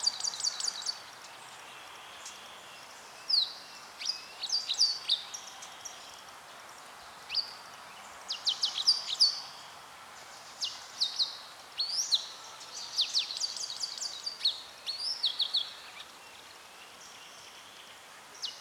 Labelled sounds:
African Pied Wagtail (Motacilla aguimp)
- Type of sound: song
- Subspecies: vidua
- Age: adult
- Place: Near Kabete Springs, Lower Kabete, Nairobi County, Kenya
- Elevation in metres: 1800
- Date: 2023-05-09 11:09
- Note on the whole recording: Bird singing on the roof. Recording amplified and high pass filter applied to reduce traffic noise using Audacity